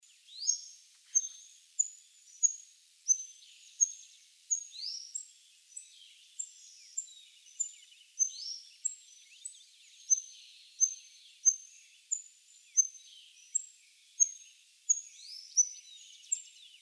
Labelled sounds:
Blue-throated Mountaingem (Lampornis clemenciae)
- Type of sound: song
- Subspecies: bessophilus
- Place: South Fork Cave Creek Canyon, Chiricahua Mountains, Cochise County, Arizona, United States
- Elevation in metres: 1600
- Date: 2009-06-27 05:09